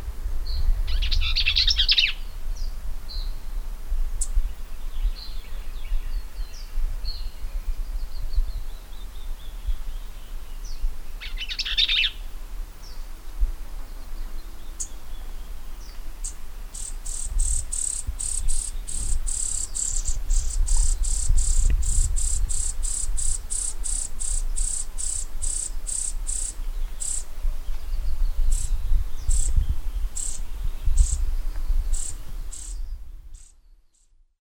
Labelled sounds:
Bell's Vireo (Vireo bellii)
- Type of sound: song